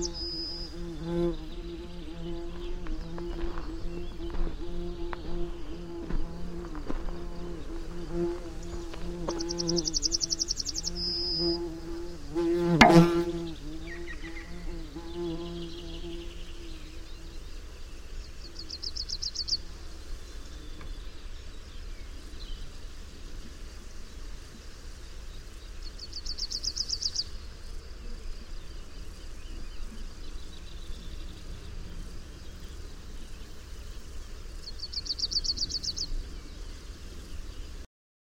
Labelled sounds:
Yellowhammer (Emberiza citrinella)
- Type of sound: song